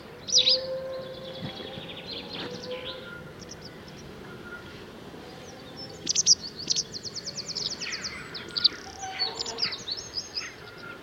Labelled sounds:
White Wagtail (Motacilla alba)
- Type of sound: call, flight call
- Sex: male
- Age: adult
- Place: Arrondissement d’Ath (near Bernissart), Hainaut, Région Wallonne, Belgium
- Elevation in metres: 20
- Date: 2023-04-05
- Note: Call perched and in flight. Not edited